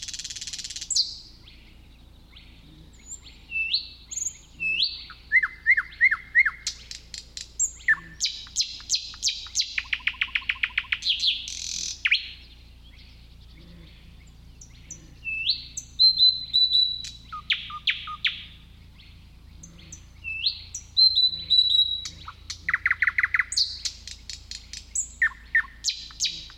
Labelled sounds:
Thrush Nightingale (Luscinia luscinia)
- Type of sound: song